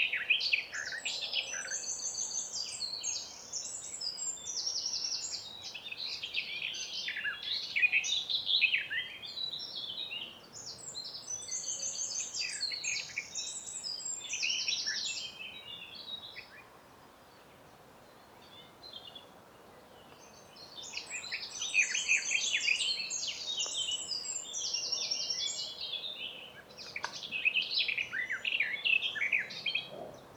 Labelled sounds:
Garden Warbler (Sylvia borin)
- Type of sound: song